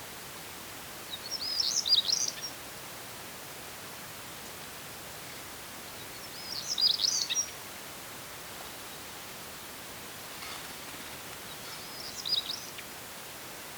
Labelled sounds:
European Stonechat (Saxicola rubicola)
- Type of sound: song